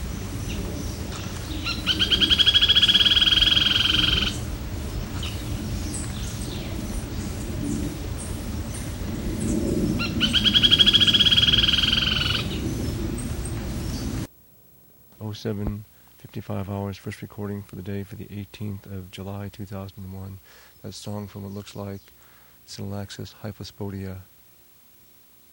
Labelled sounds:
Cinereous-breasted Spinetail (Synallaxis hypospodia)
- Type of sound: song